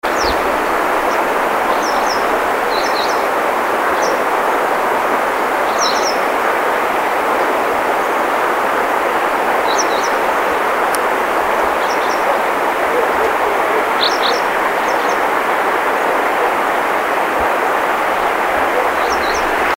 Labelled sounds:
White Wagtail (Motacilla alba)
- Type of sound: call
- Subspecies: alboides
- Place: Jakar, Bumthang, Bhutan
- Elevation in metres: 2600
- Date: 2012-11-15 07:30